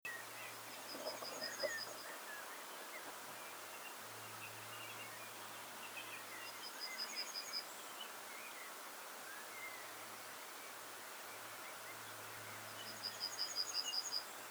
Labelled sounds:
Yellowhammer (Emberiza citrinella)
- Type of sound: song
- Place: Bobingen / Schwettinger -in Bayern, Germany
- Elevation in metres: 516
- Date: 2019-07-06 15:00
- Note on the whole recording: in farmers fields by some single bushes...with a very small reed area -- recorded with a cheep chinese spystick....used normaly for recording no more than 12 hours ... - sound was trapped - ....for 2 1/2 days ....recorder was fastened short above ground infront of the reed place: (( KUSApole-erdbeerfHÜTTschilf-02 )) background noise: farm machines in near fields ATTENTION! > don't use (never!!) here ear- or headspeakers!!!...couse of allways probably possible " HEAVY!!! short LOUD!!!! falling!!-RAINDROPS!! sounds!!!! - & technical-error-sound-signals!!! " ...sorry!!